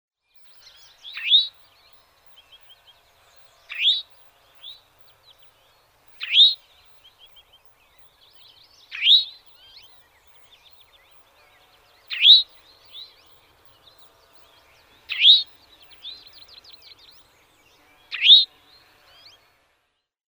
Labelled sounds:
Eastern Towhee (Pipilo erythrophthalmus)
- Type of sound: call
- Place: Coberly Sods, Randolph Co., West Virginia, United States
- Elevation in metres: 622
- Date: 2010-05-02 16:30